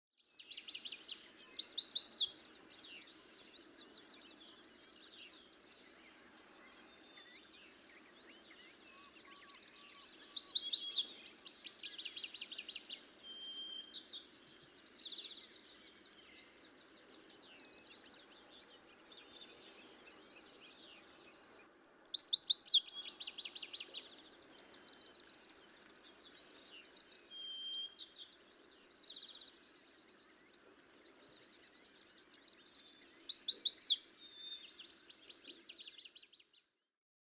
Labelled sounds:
American Yellow Warbler (Setophaga aestiva)
- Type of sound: song
- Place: Nome, Nome, Alaska, United States
- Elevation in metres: 10
- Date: 2016-06-01 06:00